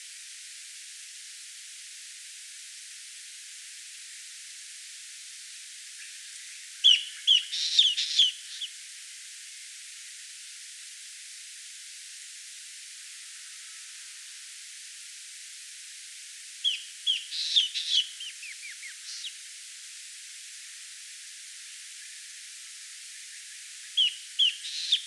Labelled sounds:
Klages's Antbird (Drymophila klagesi)
- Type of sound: song
- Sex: female, male
- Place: Serranía del Perijá. Departamento de Cesar, Municipio de Manaure, Vereda Antonio, El Cinco, Colombia
- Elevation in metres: 1900
- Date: 2008-02-16 07:30
- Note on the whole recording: Ref: Tape OHM046A. Bosque montano bajo dominado por Chusque. Al inicio se escucha el canto de un individuo, pero despues del minuto 3 se hace mas intensa y hay una respuesta de otro individuo pero poco frecuente, supongo que era una pareja